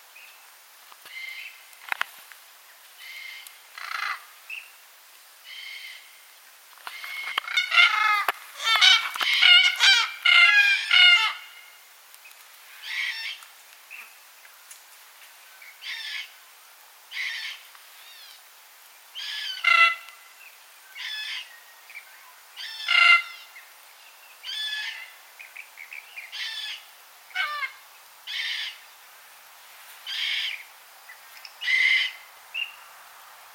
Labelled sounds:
Red-tailed Black Cockatoo (Calyptorhynchus banksii)
- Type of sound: call